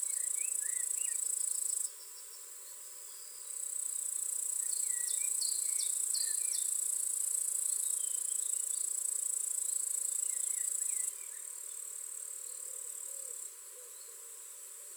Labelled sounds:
Common Chiffchaff (Phylloscopus collybita)